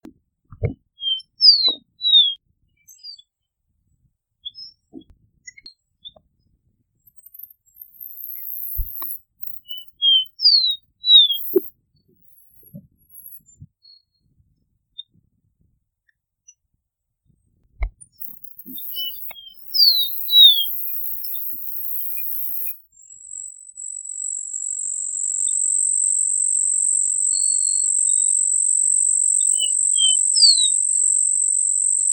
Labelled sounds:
Dark-throated Seedeater (Sporophila ruficollis)
- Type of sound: call
- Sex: male
- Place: Bella Unión, Artigas, Uruguay
- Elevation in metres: 70
- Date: 2016-03-02 16:00
- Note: Individuo con Hipermelanismo